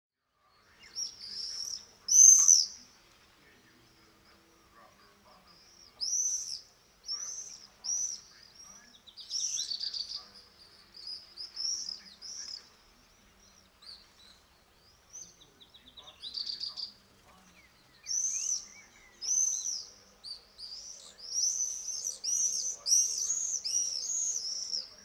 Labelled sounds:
Common Swift (Apus apus)
- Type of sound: flight call
- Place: Cordes-sur-Ciel, Tarn, Occitanie, France
- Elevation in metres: 280
- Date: 2022-06-22 21:00
- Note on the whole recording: High-pass filtered. ls-5 + esm aom5024